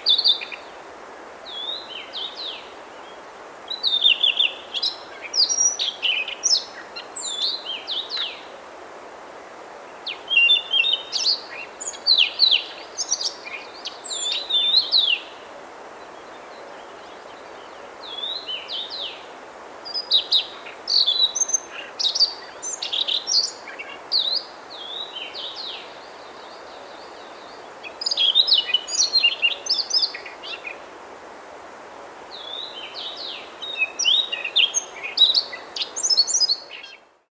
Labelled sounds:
Siberian Rubythroat (Calliope calliope)
- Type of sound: song